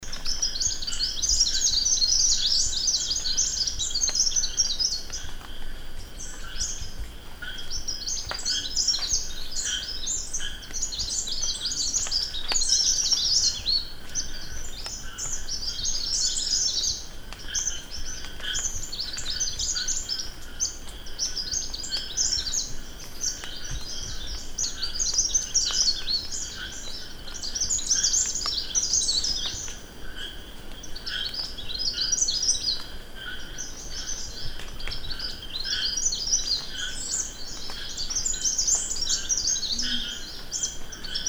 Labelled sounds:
Island Leaf Warbler (Phylloscopus poliocephalus)
- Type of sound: song
- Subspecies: becki
- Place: Chupukama Ridge Guadalcanal 1470m, Solomon Islands
- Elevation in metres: 1480
- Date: 2015-09-12 16:22